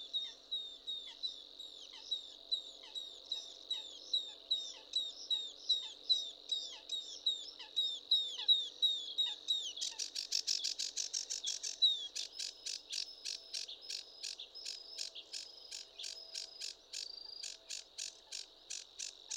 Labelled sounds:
Sedge Warbler (Acrocephalus schoenobaenus)